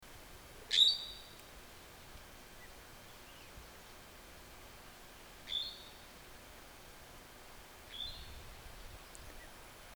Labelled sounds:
Blossom-headed Parakeet (Psittacula roseata)
- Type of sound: flight call
- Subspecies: juneae
- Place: Andong Bor Community Forest, Oddar Meanchey Province, Cambodia
- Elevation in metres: 60
- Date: 2010-11-07 11:00